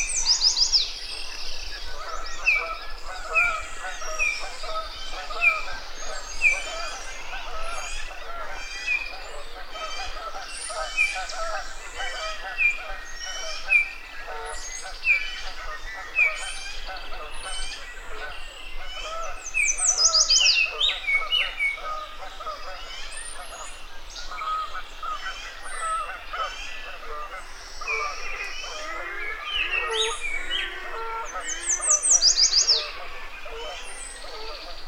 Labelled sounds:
Baltimore Oriole (Icterus galbula)
- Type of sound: song